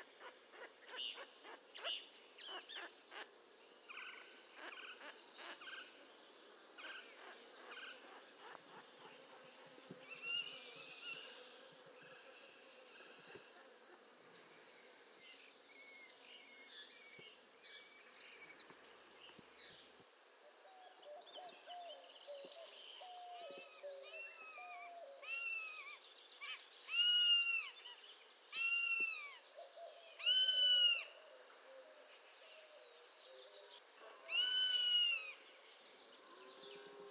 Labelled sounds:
Zone-tailed Hawk (Buteo albonotatus)
- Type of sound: call